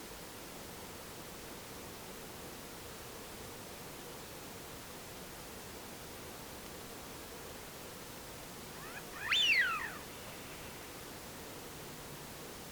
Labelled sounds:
Eurasian Wigeon (Mareca penelope)